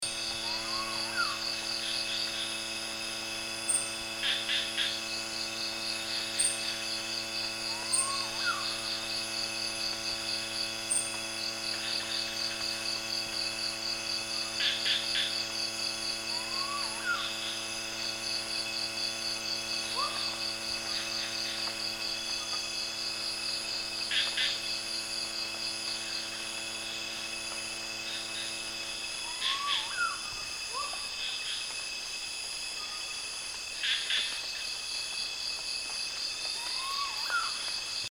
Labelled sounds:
Gould's Frogmouth (Batrachostomus stellatus)
- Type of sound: song
- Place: Pahang; Deerland, Malaysia
- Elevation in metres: 35
- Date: 2009-11-14 05:00
- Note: Presumably the male but not seen. Same individual as on XC67716